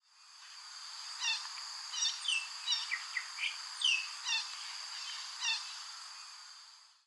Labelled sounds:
Long-tailed Parakeet (Psittacula longicauda)
- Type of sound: flight call
- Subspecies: longicauda
- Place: Taman Botani Shah Alam, Selangor, Malaysia
- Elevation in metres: 50
- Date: 2023-10-04 08:30